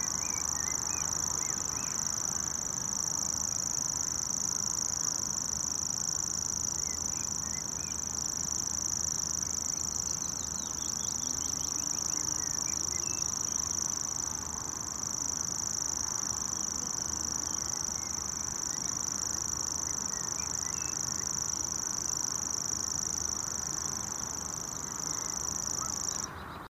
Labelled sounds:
Common Grasshopper Warbler (Locustella naevia)
- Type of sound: song